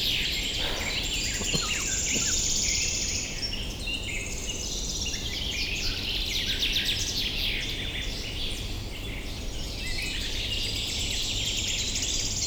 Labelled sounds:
Wood Warbler (Phylloscopus sibilatrix)
- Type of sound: song